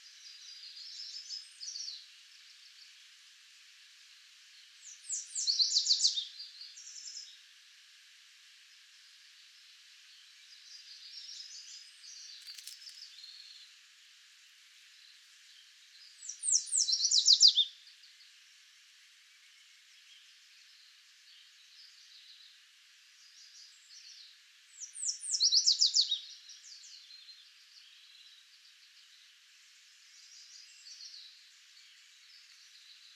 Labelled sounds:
American Yellow Warbler (Setophaga aestiva)
- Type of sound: song